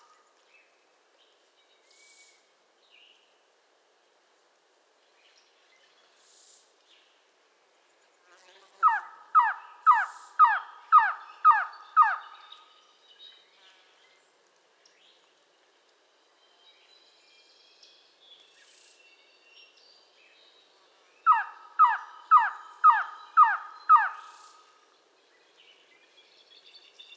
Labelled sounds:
Mountain Trogon (Trogon mexicanus)
- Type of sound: song